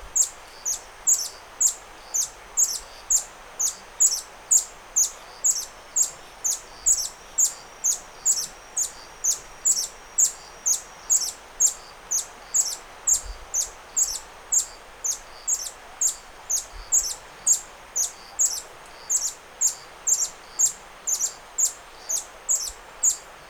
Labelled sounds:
Planalto Hermit (Phaethornis pretrei)
- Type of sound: song